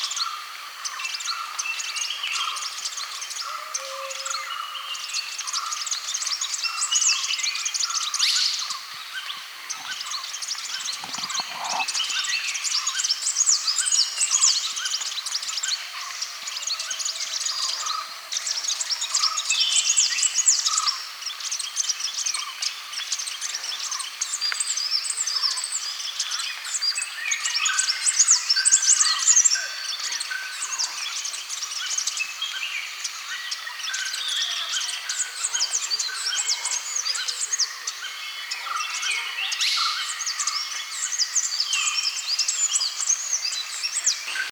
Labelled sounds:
Crimson-backed Sunbird (Leptocoma minima)
- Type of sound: song